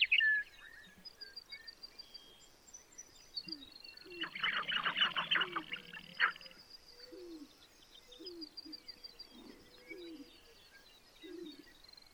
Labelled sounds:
Sharp-tailed Grouse (Tympanuchus phasianellus)
- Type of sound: lek display